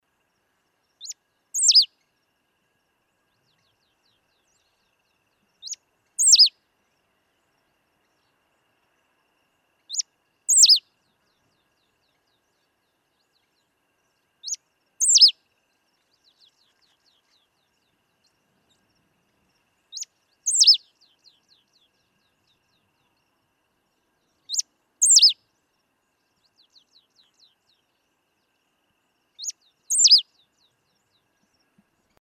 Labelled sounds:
Serra Finch (Embernagra longicauda)
- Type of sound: song
- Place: Morro do Pai Inácio, Chapada Diamantina, Bahia, Brazil
- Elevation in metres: 1150
- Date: 2004-03-27 17:18
- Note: Campo rupestre. Single bird perched on a bush